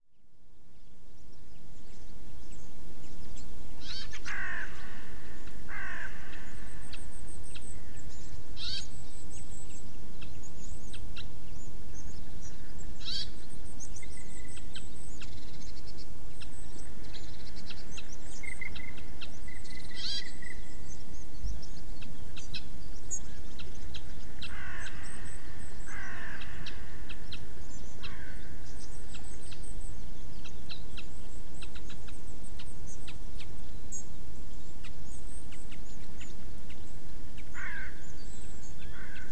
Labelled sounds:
Brambling (Fringilla montifringilla)
- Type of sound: call, flight call
- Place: Robertsfors Ö, Robertsfors Municipality, Västerbottens län, Sweden
- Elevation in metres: 0
- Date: 2023-09-03 08:00